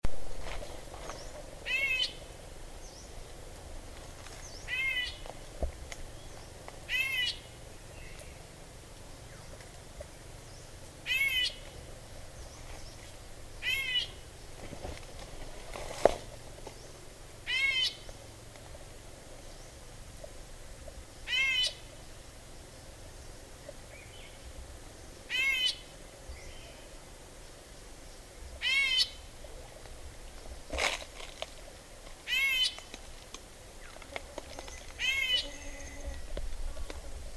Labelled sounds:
Grey-eyed Bulbul (Iole propinqua)
- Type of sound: call
- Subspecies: propinqua
- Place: Salawin Wildlife Sanctuary, Tambon Sao Hin, Amphoe Mae Sariang, Chang Wat Mae Hong Son, Thailand
- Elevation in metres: 480
- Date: 2012-12-24 13:30